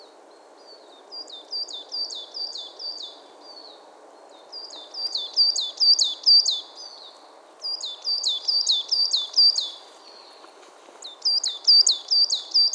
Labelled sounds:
Coal Tit (Periparus ater)
- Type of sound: alarm call, call, song
- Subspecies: ater
- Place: Włodawa (near Wlodawa), włodawski, lubelskie, Poland
- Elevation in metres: 170
- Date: 2019-03-20 09:00